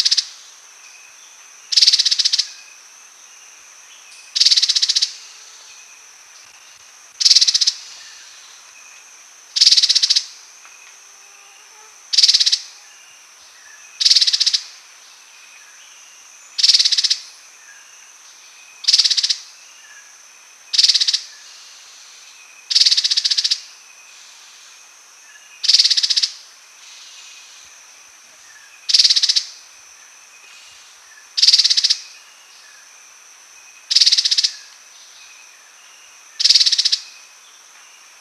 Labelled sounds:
Scalloped Antbird (Myrmoderus ruficauda)